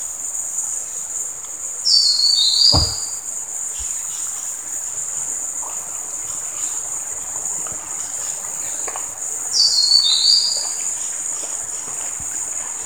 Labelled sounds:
Grey-headed Canary-flycatcher (Culicicapa ceylonensis)
- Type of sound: song
- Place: Johor (near Mersing), Johor, Malaysia
- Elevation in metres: 0
- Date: 2017-08-19 12:10